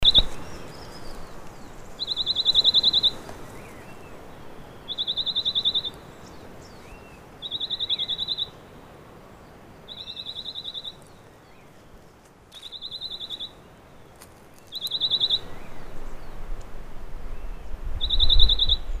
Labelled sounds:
Green Shrike-babbler (Pteruthius xanthochlorus)
- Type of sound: call
- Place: Eaglenest Wildlife Sanctuary, Arunachal Pradesh, India
- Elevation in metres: 2700
- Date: 2009-04-23 10:00